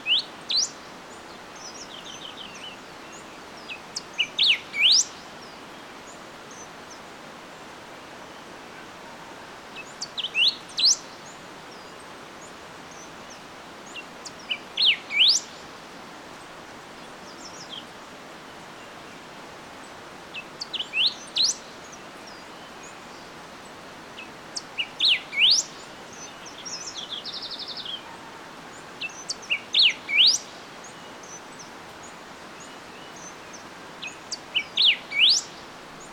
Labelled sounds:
Golden-billed Saltator (Saltator aurantiirostris)
- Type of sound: song